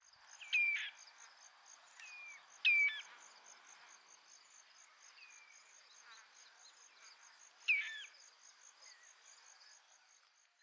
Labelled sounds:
Common Redshank (Tringa totanus)
- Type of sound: flight call
- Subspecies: totanus
- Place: Lagune de Somone, Senegal
- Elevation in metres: 0
- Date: 2015-09-25 18:45